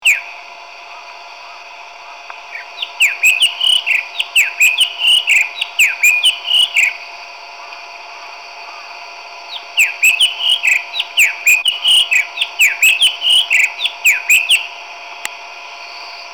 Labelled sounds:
Rufous-necked Laughingthrush (Pterorhinus ruficollis)
- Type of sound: song
- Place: Tsawlaw (near Rawngtsaw), Myitkyina, Kachin, Myanmar
- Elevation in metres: 750
- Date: 2009-05-09 08:00